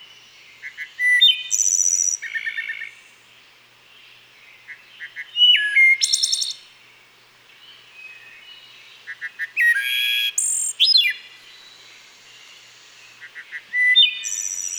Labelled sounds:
Wood Thrush (Hylocichla mustelina)
- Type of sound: dawn song